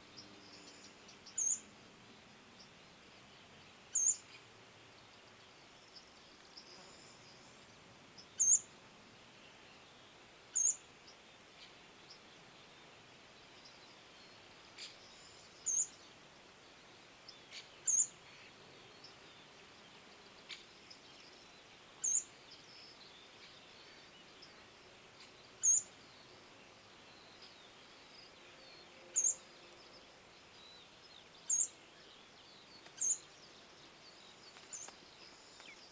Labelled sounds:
Eurasian Hoopoe (Upupa epops)
- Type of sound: begging call